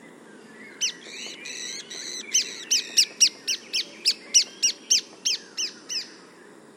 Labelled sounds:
Whiskered Treeswift (Hemiprocne comata)
- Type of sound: call
- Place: Morong (near Subic Bay Freeport Zone), Bataan, Central Luzon, Philippines
- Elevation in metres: 120
- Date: 2017-06-07 07:00